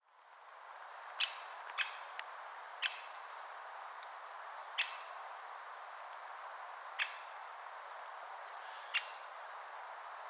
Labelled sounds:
Great Spotted Woodpecker (Dendrocopos major)
- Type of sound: call
- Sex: male
- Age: adult
- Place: Sandemar, Sweden
- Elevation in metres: 10
- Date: 2021-01-24 09:30
- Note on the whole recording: 'Kick' Call